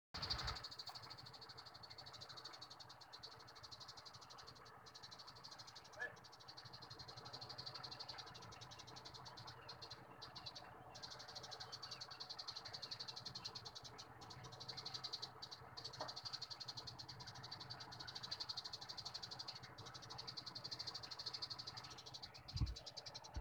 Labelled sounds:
Beautiful Sunbird (Cinnyris pulchellus)
- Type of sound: call
- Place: tawi conservancy, amboseli, Kenya
- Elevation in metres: 1200
- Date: 2017-06-06 07:32